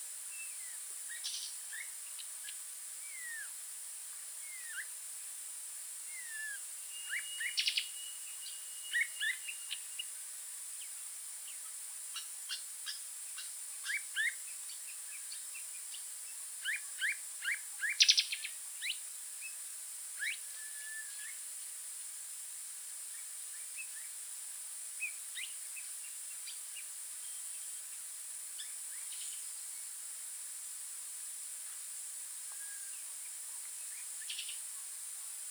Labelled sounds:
Bluish-slate Antshrike (Thamnomanes schistogynus)
- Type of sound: call
- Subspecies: schistogynus
- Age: adult
- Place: Chalalán Lodge, Parque Nacional Madidi, La Paz, Bolivia
- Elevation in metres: 360
- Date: 2023-10-31 10:59
- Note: with mixed flock in understory of terra firme forest